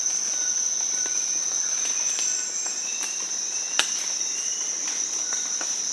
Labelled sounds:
Common Scale-backed Antbird (Willisornis poecilinotus)
- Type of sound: song
- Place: Cabo Frio, Amazonas, Brazil
- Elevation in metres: 140
- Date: 2018-06-27 06:24